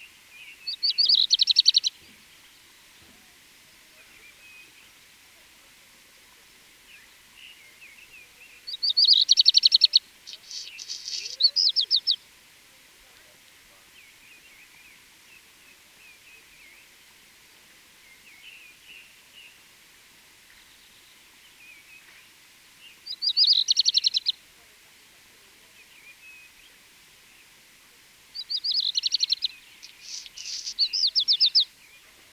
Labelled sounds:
Black Redstart (Phoenicurus ochruros)